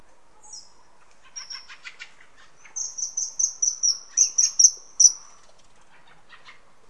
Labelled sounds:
Common Kingfisher (Alcedo atthis)
- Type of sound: call
- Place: Miszkowice (near Bukówka), Kamienna Góra County, Lower Silesian Voivodeship, Poland
- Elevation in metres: 550
- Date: 2020-10-09 18:25